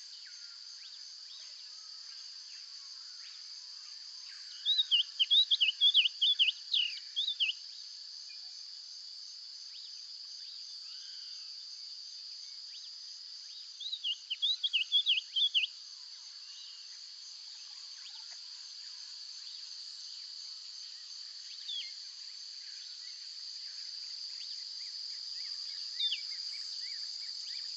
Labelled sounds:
Plumbeous Seedeater (Sporophila plumbea)